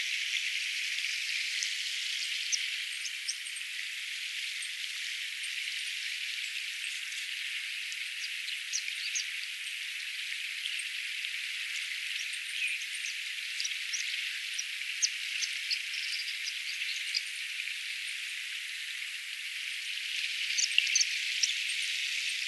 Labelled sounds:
White-throated Dipper (Cinclus cinclus)
- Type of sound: song